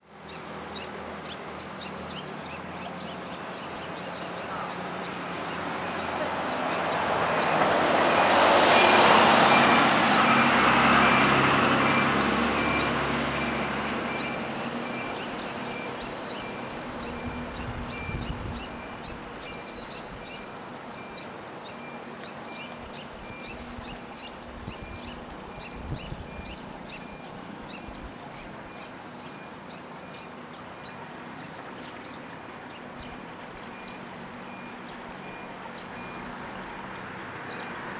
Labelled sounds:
Black-naped Monarch (Hypothymis azurea)
- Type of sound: begging call
- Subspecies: oberholseri
- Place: Taiwan, Nantou County, Taiwan Province
- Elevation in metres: 240
- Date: 2020-08-09 16:40